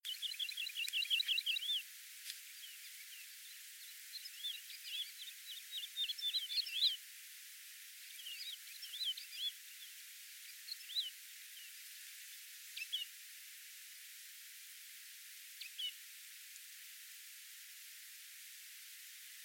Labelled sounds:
Woodlark (Lullula arborea)
- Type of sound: call, flight call, song
- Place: Loro Ciuffenna, Provincia di Arezzo, Toscana, Italy
- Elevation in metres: 800
- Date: 2017-02-12 09:00
- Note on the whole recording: rilievi per progetto LIFE GRANATHA